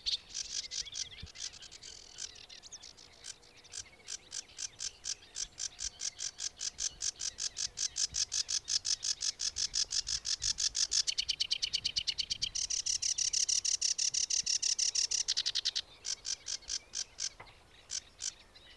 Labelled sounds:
Sedge Warbler (Acrocephalus schoenobaenus)
- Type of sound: song